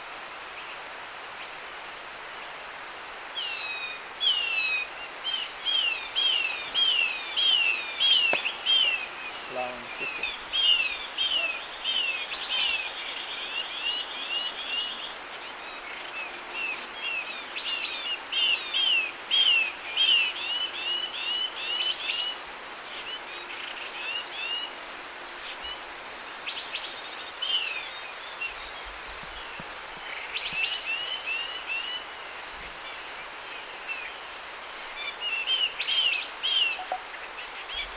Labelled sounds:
Ashy-headed Babbler (Pellorneum cinereiceps)
- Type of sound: song